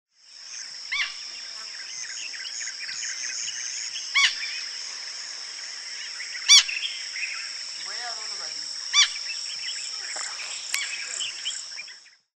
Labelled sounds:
Giant Kingfisher (Megaceryle maxima)
- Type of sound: call
- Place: Shakawe River Lodge area, Botswana
- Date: 2016-11-19 17:00